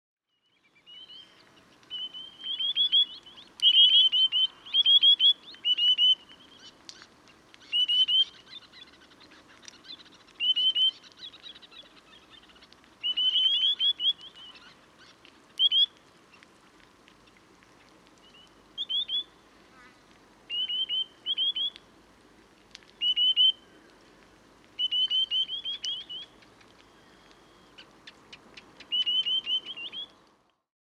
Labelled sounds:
Grey-tailed Tattler (Tringa brevipes)
- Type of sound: call
- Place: Omaha beach, Ishigaki-jima, Japan
- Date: 2015-05-26 15:30